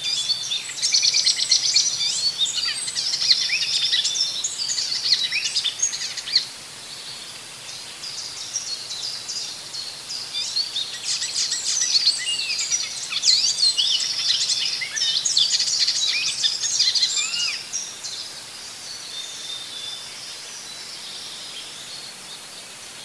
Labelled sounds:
Icterine Warbler (Hippolais icterina)